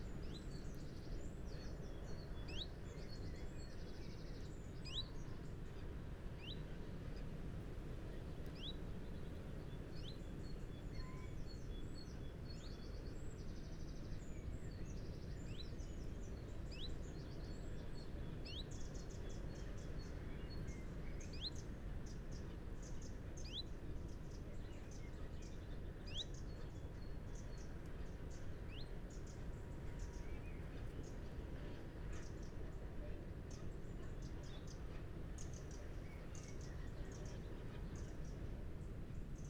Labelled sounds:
Common Chiffchaff (Phylloscopus collybita)
- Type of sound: call
- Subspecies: collybita
- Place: Ryedale District (near West Lutton), North Yorkshire, England, United Kingdom
- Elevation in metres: 110
- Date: 2024-04-11 06:00